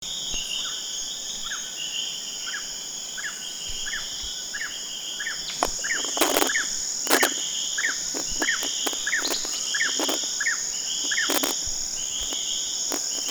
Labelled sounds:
Grey Antbird (Cercomacra cinerascens)
- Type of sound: call
- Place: Cujubim, Rondônia, Brazil
- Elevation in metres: 110
- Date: 2014-11-28 07:00